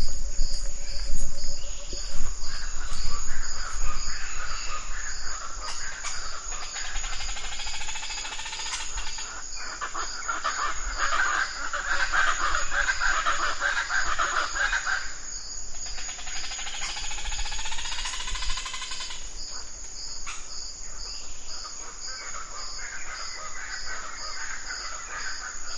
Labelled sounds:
Peruvian Recurvebill (Syndactyla ucayalae)
- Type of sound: song